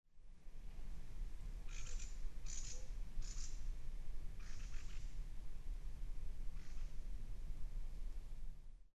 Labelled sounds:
Fieldfare (Turdus pilaris)
- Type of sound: call
- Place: Akcja Siemianowka Bird Ringing Station (near Siemianowka), Podlaskie Voivodeship, Poland
- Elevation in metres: 150
- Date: 2020-10-22 05:00